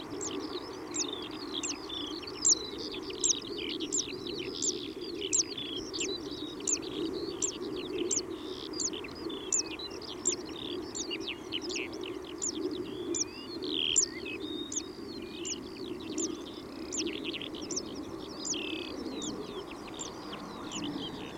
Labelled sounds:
Zitting Cisticola (Cisticola juncidis)
- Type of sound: song
- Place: Bréhal, Manche, Normandie, France
- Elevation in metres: 0
- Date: 2022-04-14 12:00